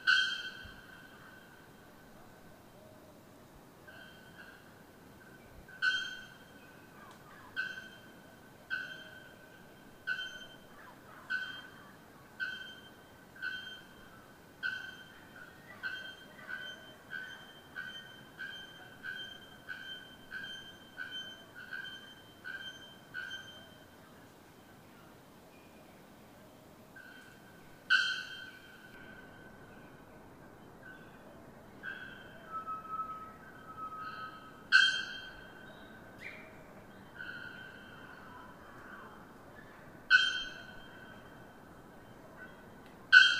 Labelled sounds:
Bare-throated Bellbird (Procnias nudicollis)
- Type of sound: song